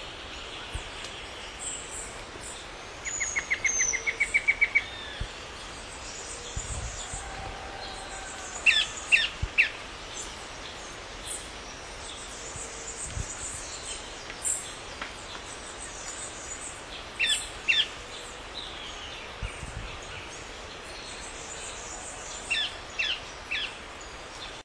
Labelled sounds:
Black-hooded Antwren (Formicivora erythronotos)